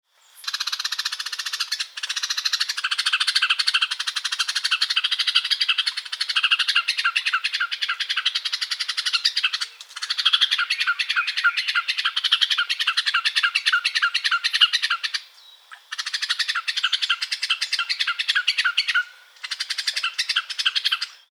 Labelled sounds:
Little Greenbul (Eurillas virens)
- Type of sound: call
- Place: Nyachisala Forest, Kakoma, Mwinilunga, Northwestern Province, Zambia
- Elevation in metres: 1400
- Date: 2020-07-03